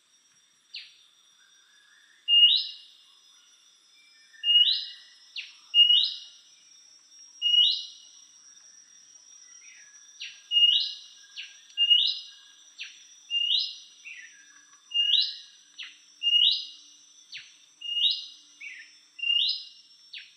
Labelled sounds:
Ferruginous Babbler (Pellorneum bicolor)
- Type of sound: song